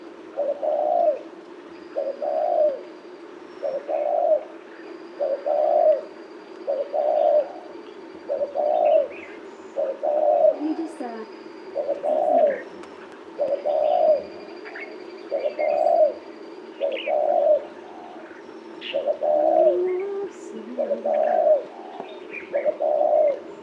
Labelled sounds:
Spotted Dove (Spilopelia chinensis)
- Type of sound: song
- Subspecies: chinensis
- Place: Pak Sha O, Sai Kung District, New Territories, Hong Kong, China
- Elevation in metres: 70
- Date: 2011-02-08 11:00
- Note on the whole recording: Evergreen broadleaf secondary shrubland. Normalised, 6dB LP 1.5kHz, 12dB HP 300Hz